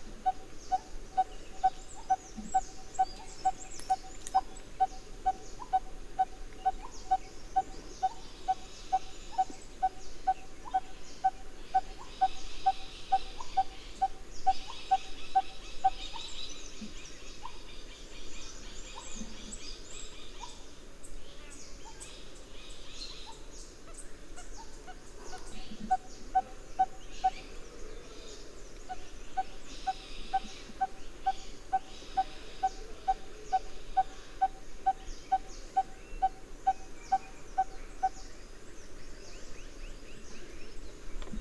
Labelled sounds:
Coppersmith Barbet (Psilopogon haemacephalus)
- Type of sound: call